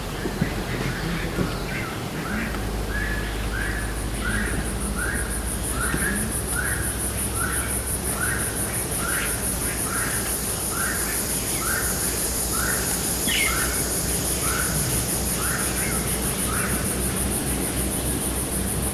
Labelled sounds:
Slaty-breasted Wood Rail (Aramides saracura)
- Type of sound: song
- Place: PP Urugua-i, Misiones, Argentina
- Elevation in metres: 320
- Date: 2018-11-29 16:00